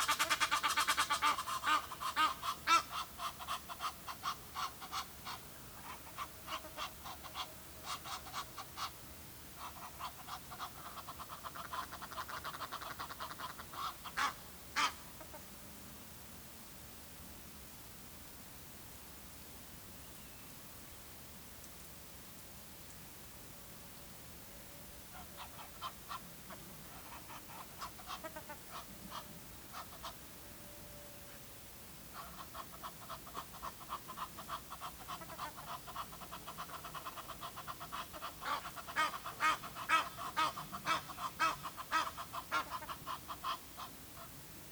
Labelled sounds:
Egyptian Goose (Alopochen aegyptiaca)
- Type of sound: call